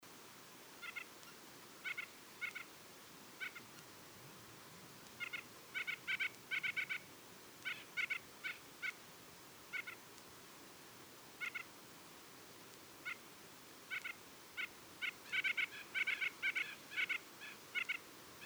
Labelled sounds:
White-breasted Nuthatch (Sitta carolinensis)
- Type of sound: call
- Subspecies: tenuissima
- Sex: female, male
- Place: Dechambeau Creek, NW Mono Basin, Mono County, California, United States
- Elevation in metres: 2100
- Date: 2015-03-13 08:00
- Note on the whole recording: No editing. From a pair, male singing XC217070 here are his and his mates' calls